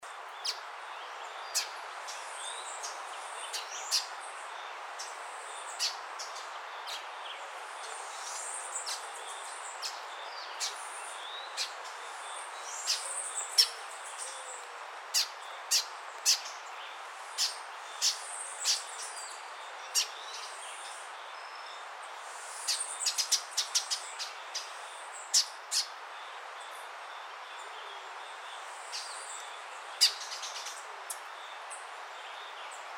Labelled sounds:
Puerto Rican Tanager (Nesospingus speculiferus)
- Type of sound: call
- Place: Casa Cubuy, El Yunque NP, Puerto Rico
- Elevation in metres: 400
- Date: 2009-04-04 07:25
- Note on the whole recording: Calls from pair clambering around in vines. Rapid chatters usually given when in flight